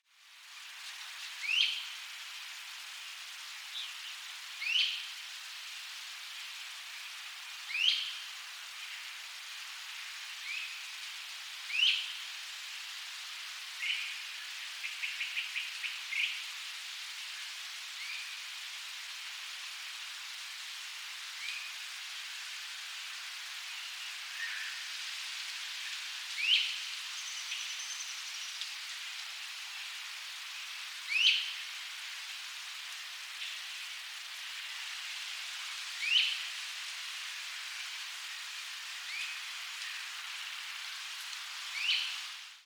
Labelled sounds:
Great Crested Flycatcher (Myiarchus crinitus)
- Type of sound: call, song
- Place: Loxahatchee NWR, Palm Beach County, Florida, United States
- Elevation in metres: 10
- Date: 2016-04-26 18:12
- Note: 2 birds calling back and forth in deciduous tree 12 feet up. Wheep calls except for trill song at 0:15